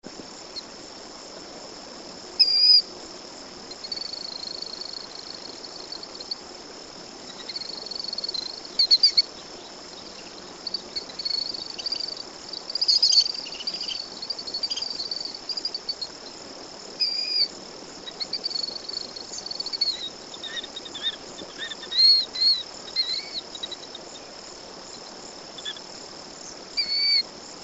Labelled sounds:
Killdeer (Charadrius vociferus)
- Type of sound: alarm call
- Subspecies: vociferus
- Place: Concord Park, Knoxville, Tennessee, United States
- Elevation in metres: 100
- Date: 2008-05-03
- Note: Calls from two birds around possible nest sight